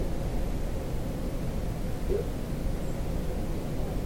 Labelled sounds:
White-throated Sparrow (Zonotrichia albicollis)
- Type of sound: nocturnal flight call
- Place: Dover, Kent County, Delaware, United States
- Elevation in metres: 10
- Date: 2016-05-09 21:30